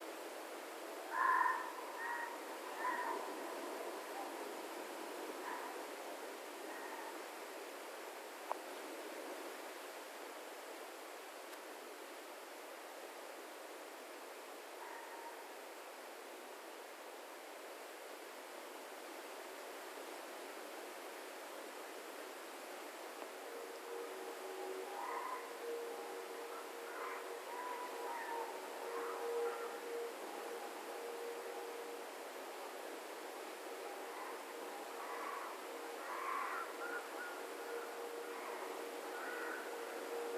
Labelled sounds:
Eurasian Jay (Garrulus glandarius)
- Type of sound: call
- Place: Neuburg-Schrobenhausen (near Neuburg), Oberbayern, Bayern, Germany
- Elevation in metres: 380
- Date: 2015-03-29 04:00
- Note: -near the rim of mixed forest in an 'snag-tree area'-- sound was trapped! -- "Vielen Dank an Hr. Maximilian R.! -der meinen recorder Vorort Brachte"